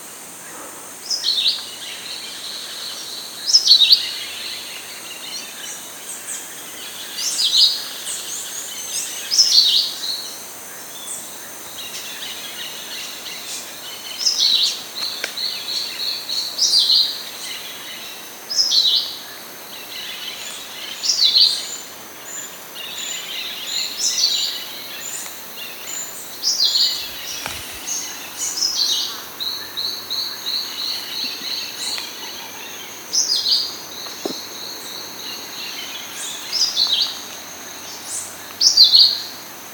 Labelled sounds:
Lesser Greenlet (Pachysylvia decurtata)
- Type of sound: song
- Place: Pipeline road, Panama
- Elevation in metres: 60
- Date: 2018-03-24 13:00